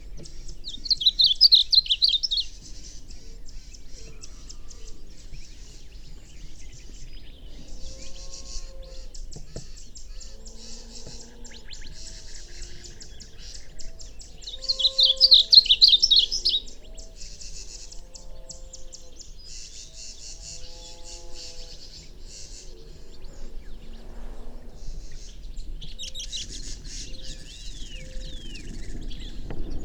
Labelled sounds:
Varied Bunting (Passerina versicolor)
- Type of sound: song
- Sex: male
- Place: General Bravo, Nuevo León, Mexico
- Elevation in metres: 260
- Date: 2017-07-21 08:00